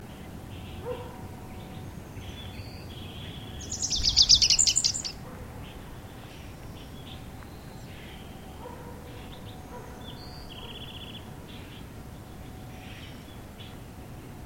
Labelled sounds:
Rufous-crowned Sparrow (Aimophila ruficeps)
- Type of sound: song
- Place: Rubio Canyon, Altadena, San Gabriel Mountains, Los Angeles County, California, United States
- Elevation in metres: 550
- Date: 2017-02-02 08:39
- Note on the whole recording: Recorded in a deep canyon at the bottom in an area of mixed chaparral, dry rocky slopes, and canyon live oak, California bay, and bigleaf maple. Edits: trimmed. Equipment: Sony PCM-M10 and a Sennheiser ME67 A dog is also audible